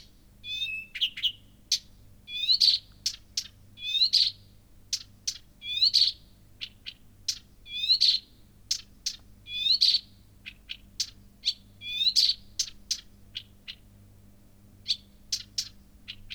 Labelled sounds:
Blyth's Reed Warbler (Acrocephalus dumetorum)